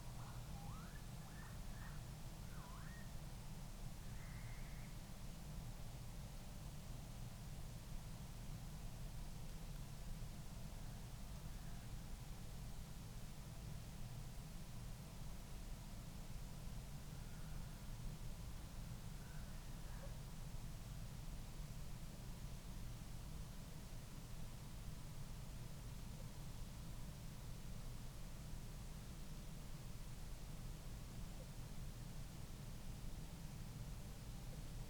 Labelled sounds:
Tawny Owl (Strix aluco)